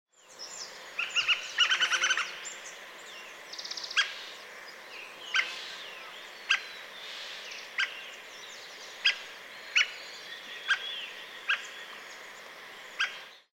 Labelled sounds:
Scaly-bellied Woodpecker (Picus squamatus)
- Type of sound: call
- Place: NW of Pangot, Uttarakhand, India
- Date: 2019-04-12 09:30